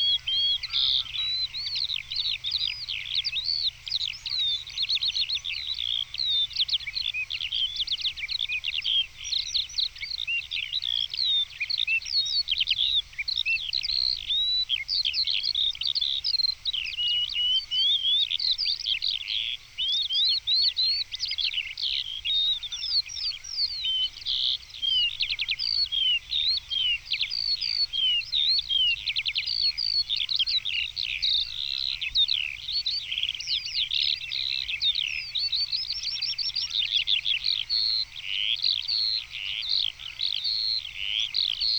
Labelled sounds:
Eurasian Skylark (Alauda arvensis)
- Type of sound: song